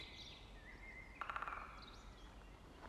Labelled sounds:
Great Spotted Woodpecker (Dendrocopos major)
- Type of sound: drumming
- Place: Oslo kommune, Oslo, Norway
- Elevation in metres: 200
- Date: 2019-06-16 20:30
- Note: Recorded with iPhone X from about 10m